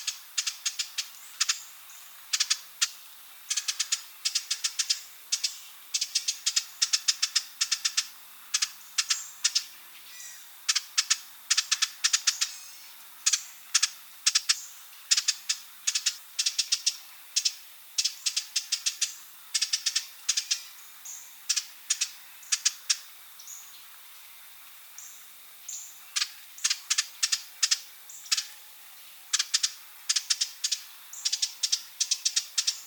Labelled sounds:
Ruby-crowned Kinglet (Corthylio calendula)
- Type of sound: call